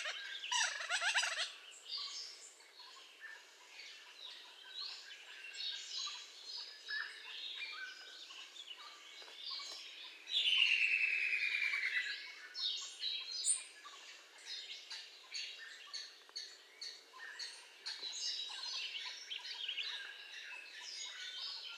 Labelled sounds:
Pale-billed Woodpecker (Campephilus guatemalensis)
- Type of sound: call